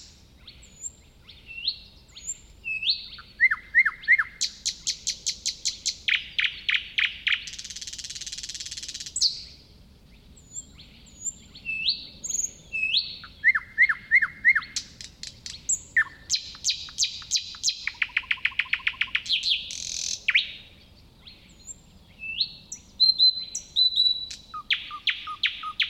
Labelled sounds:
Thrush Nightingale (Luscinia luscinia)
- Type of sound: song